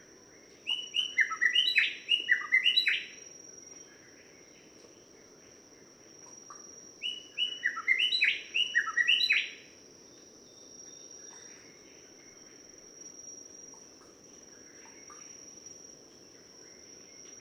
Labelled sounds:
Fiji Whistler (Pachycephala vitiensis)
- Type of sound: song